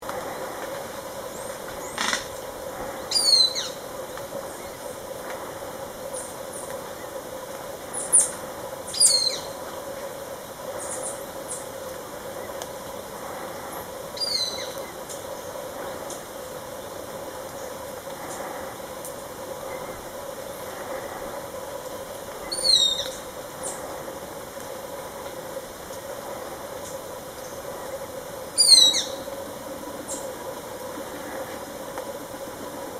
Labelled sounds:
White-rumped Hawk (Parabuteo leucorrhous)
- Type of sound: call
- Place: El Chical Road, 10km SSW El Chical, Carchi Province, Ecuador
- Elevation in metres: 1900
- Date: 2012-01-10 08:30